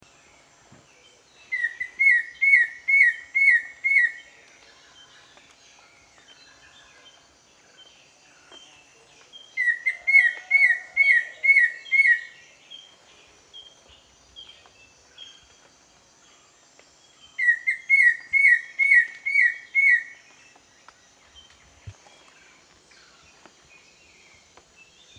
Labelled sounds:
White-shouldered Antbird (Percnostola melanoceps)
- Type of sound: song
- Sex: male
- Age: adult
- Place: Rio Javarí, AM. Reserva Natural Palmarí, Brazil
- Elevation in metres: 80
- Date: 2020-09-20 06:00